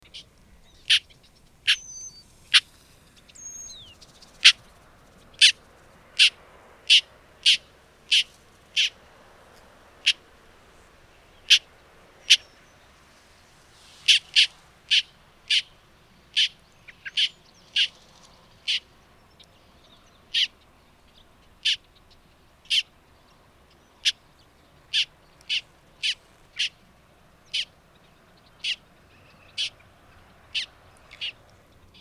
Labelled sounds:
Tricolored Blackbird (Agelaius tricolor)
- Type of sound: call
- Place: Algoma Road, Klamath Falls, Klamath Co., Oregon, United States
- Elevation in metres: 1300
- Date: 2013-07-18 10:00
- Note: natural vocalizations; calls from a single female flying over an agricultural field. This bird was part of a larger flock of Tricolored and Brewer's Blackbirds, and Brown-headed Cowbird